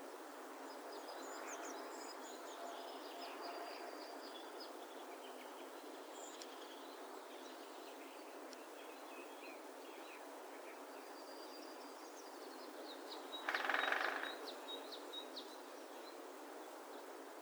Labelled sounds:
Lesser Spotted Woodpecker (Dryobates minor)
- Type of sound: drumming